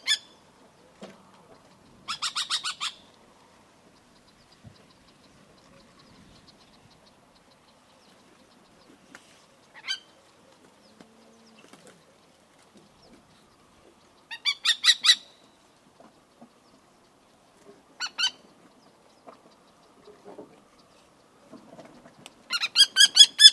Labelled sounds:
Common Kestrel (Falco tinnunculus)